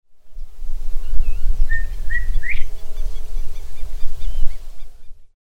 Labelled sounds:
Spot-bellied Bobwhite (Colinus leucopogon)
- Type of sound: song
- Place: Metapán, Municipio de Metapán, Santa Ana, El Salvador
- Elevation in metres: 460
- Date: 2016-02-24 15:30